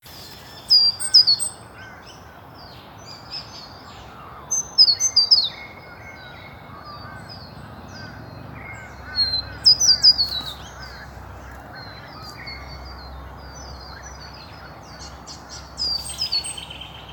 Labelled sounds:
Scarlet Myzomela (Myzomela sanguinolenta)
- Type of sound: song
- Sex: male
- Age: adult
- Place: Aspley, Brisbane City, Queensland, Australia
- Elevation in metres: 30
- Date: 2020-06-13 08:19